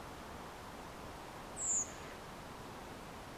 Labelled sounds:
Redwing (Turdus iliacus)
- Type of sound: nocturnal flight call
- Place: Great Britain (near Wallington), Greater London, England, United Kingdom
- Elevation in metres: 80
- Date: 2020-04-01 00:30